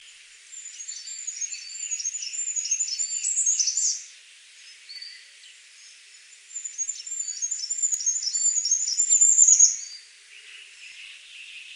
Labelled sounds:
Goldcrest (Regulus regulus)
- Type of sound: song
- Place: Chartreuse mountains, France
- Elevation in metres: 1350
- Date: 2012-05-10 20:00